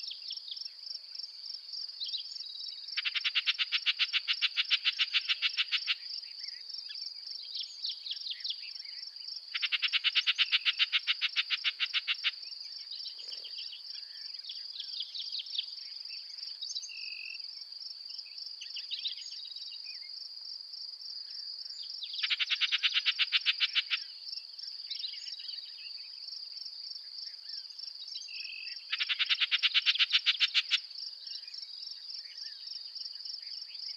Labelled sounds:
Bullock's Oriole (Icterus bullockii)